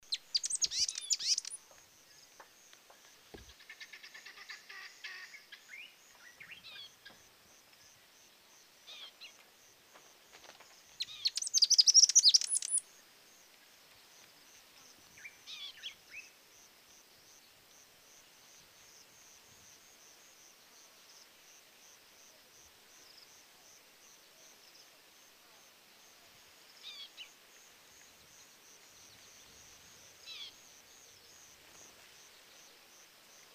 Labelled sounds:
Copper Sunbird (Cinnyris cupreus)
- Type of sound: zang
- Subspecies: cupreus
- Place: Katara Lodge, Kichwamba Escarpment, South of Queen Elizabeth NP, Ankole District, Uganda
- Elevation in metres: 1250
- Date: 2010-06-25 20:09
- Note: adult man, same bird as 64938xc